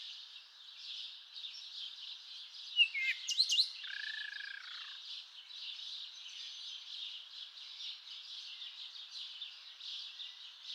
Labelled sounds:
Blue Mockingbird (Melanotis caerulescens)
- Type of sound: song